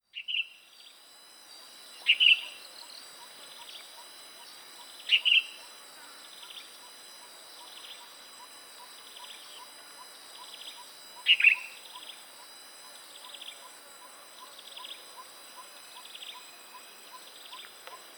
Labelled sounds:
Sooty-headed Bulbul (Pycnonotus aurigaster)
- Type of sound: aberrant, song
- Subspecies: klossi
- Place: Lai Ngao (near Muang Yai), Wiang Kaen District, Chiang Rai, Thailand
- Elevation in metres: 340
- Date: 2023-05-21 16:41